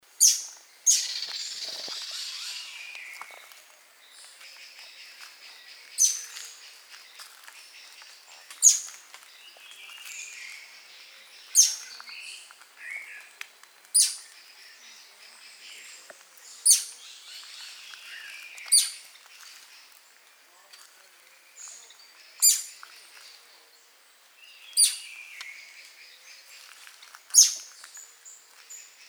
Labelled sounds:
Ceara Gnateater (Conopophaga cearae)
- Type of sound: call, song
- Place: Serra de Baturité, Ceará, Brazil
- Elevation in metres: 800
- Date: 2013-01-14 14:00